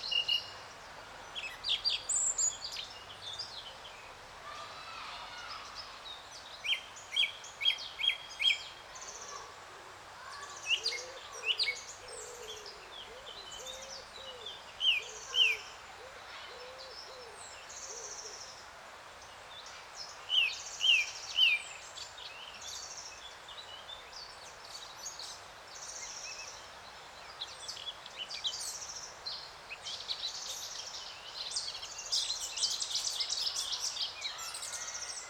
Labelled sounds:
Song Thrush (Turdus philomelos)
- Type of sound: song